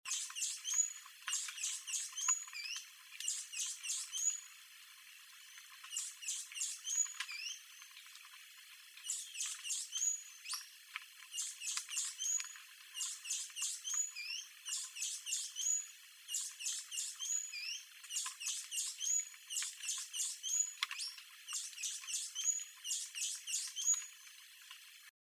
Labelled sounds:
Cinnamon-throated Hermit (Phaethornis nattereri)
- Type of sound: song
- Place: P.A. Nova União, Araguatins, Tocantins, Brazil
- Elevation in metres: 150
- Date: 2014-07-04 09:00
- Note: Com Dianes Marcelino